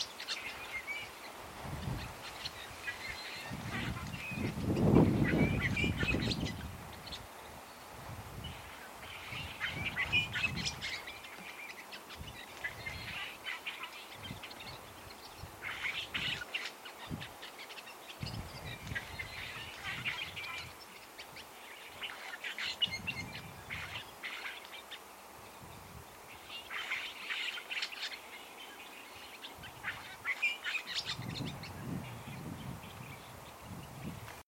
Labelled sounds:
Gurney's Sugarbird (Promerops gurneyi)
- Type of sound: call
- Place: Grahamstown, Western District, Eastern Cape, South Africa
- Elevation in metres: 750
- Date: 2016-06-08 10:30
- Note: Several birds seen that looked like pure Gurney's Sugarbirds and some that looked like hybirds. There were mainly Cape Sugarbirds in the area around King Proteas